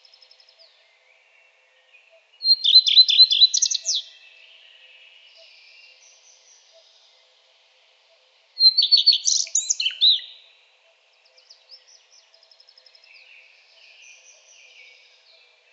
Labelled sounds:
Common Redstart (Phoenicurus phoenicurus)
- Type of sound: song